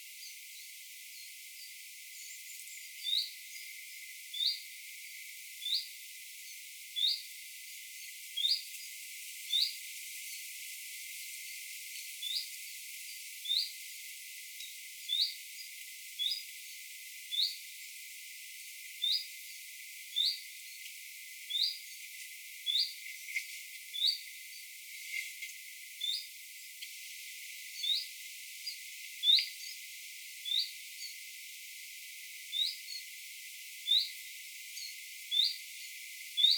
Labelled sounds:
Common Chiffchaff (Phylloscopus collybita)
- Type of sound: call